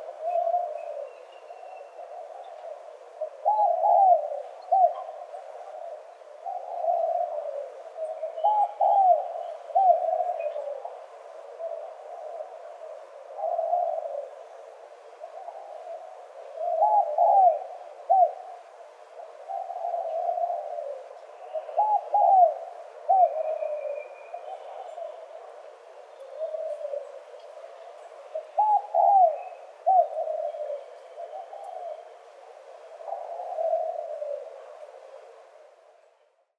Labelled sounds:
Spotted Dove (Spilopelia chinensis)
- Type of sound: song